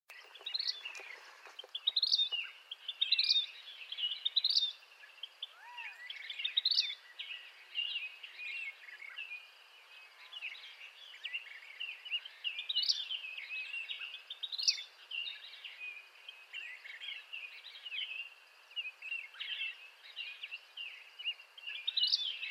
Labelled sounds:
Vermilion Flycatcher (Pyrocephalus obscurus)
- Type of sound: dawn song
- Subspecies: flammeus
- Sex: male
- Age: adult
- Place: Lower Eagle Creek, Greenlee County, Arizona, United States
- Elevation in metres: 1100
- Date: 2020-05-29 04:36
- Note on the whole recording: there are two birds giving dawn song, as close to each other as 30 m apart, this being No 2, from which I did not detect flight displays, but regular periods of dawn song, in this long segment; perching on top of mesquites; later, interval shortened at 4:21, a few more songs and a couple of very faint audible wingbeats after 4:44; shortened at 4:55 from 5:01 a.m., after which audible wingbeats at 4:57, song back in mesquites, went to sing from back in cottonwoods where I could not see it, came back, more audible wingbeats after 8:26; shortened at 8:39, from 5:06 a.m, after which best song yet after 9:43 from 5 m up on a close willow, one call after 11:02, only wingbeats lost to dog